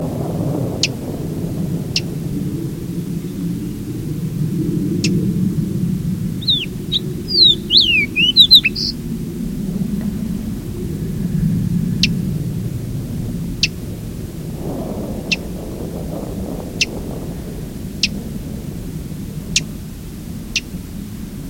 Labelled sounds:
Slate-colored Fox Sparrow (Passerella schistacea)
- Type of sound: alarm call, song
- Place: Mile 0.75, Upper Big Tujunga Canyon Road, San Gabriel Mountains, Los Angeles County, California, United States
- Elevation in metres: 1100
- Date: 2016-10-22 10:48
- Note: Slate-colored fox sparrow. Heard and seen in response to playback of a mountain quail recording. Recorded in open chaparral, dominated by chamise, in an area that burned extensively in September 2009. Equipment: Sony PCM-M10, Sennheiser ME62, and a 22 inch Telinga dish. Edits to the file: trimmed